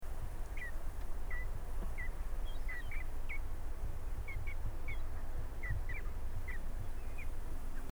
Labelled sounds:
Red Knot (Calidris canutus)
- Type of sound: call
- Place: Road End (near Virkie), Shetland Islands, Scotland, United Kingdom
- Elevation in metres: 0
- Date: 2020-08-24 10:00
- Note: Calls from birds on shore